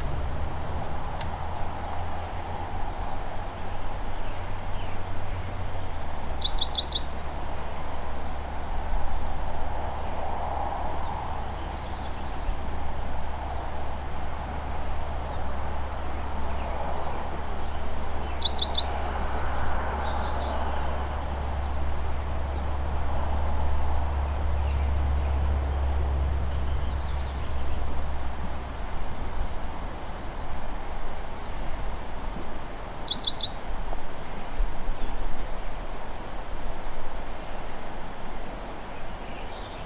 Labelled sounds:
MacGillivray's Warbler (Geothlypis tolmiei)
- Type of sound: song